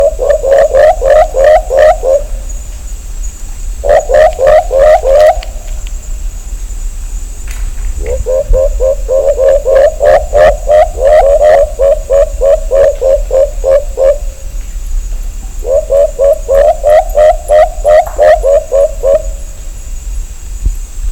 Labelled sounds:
Alor Boobook (Ninox plesseni)
- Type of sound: song
- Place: Mangroves near Baranusa, Indonesia
- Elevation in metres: 20
- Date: 2009-09-04 20:00
- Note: This was the first observation of this taxon (species) on Pantar. Also photographed